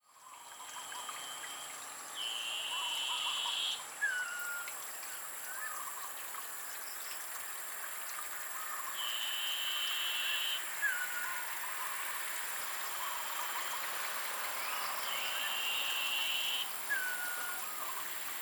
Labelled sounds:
Common Iora (Aegithina tiphia)
- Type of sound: call
- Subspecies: horizoptera
- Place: Sumatra, Kabupaten Pelalawan, Riau, Indonesia
- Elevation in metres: 10
- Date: 2019-05-25 17:00